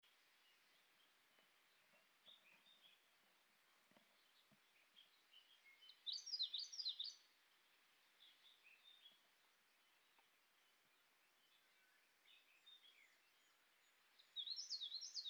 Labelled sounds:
Alström's Warbler (Phylloscopus soror)
- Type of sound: song
- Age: adult
- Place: 天目山, Hangzhou, Zhejiang, China
- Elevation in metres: 1100
- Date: 2023-05-03 08:16